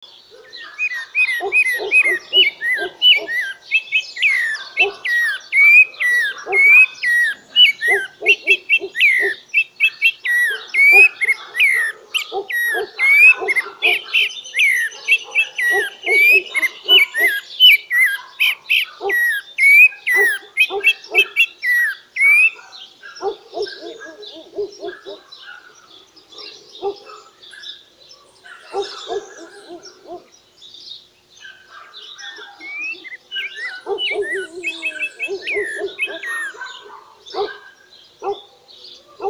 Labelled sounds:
Rufous-bellied Thrush (Turdus rufiventris)
- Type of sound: song
- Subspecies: rufiventris
- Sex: male
- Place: Pelotas, Pelotas, Rio Grande do Sul, Brazil
- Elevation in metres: 10
- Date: 2015-10-05 06:00